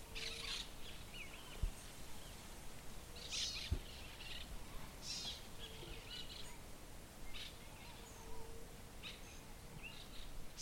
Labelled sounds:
Tropical Gnatcatcher (Polioptila plumbea)
- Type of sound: song